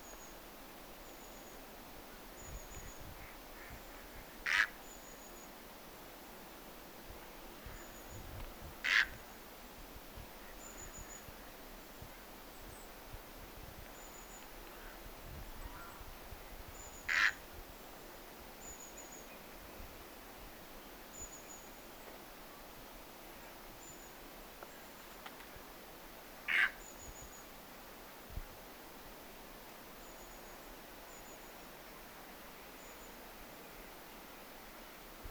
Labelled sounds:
Little Egret (Egretta garzetta)
- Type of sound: call